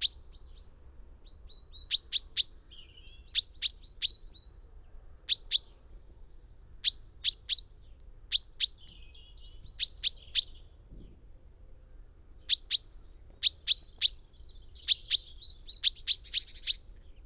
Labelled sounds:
Common Chaffinch (Fringilla coelebs)
- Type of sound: call